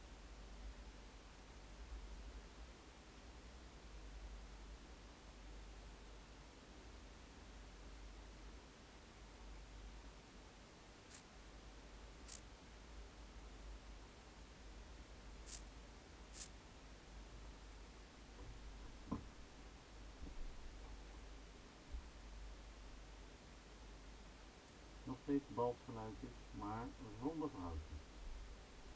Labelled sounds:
Corsican Grasshopper (Chorthippus corsicus)
- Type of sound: calling song
- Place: Corsica, Col de Vergio, 28VII2006, France
- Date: 2006-08-27 10:11